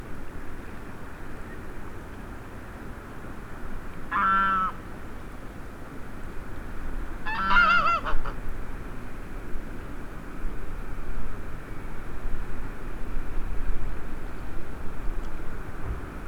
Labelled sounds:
Greylag Goose (Anser anser)
- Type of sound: call, flight call
- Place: Dervaig, Argyll and Bute, Scotland, United Kingdom
- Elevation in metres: 0
- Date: 2013-04-18 21:59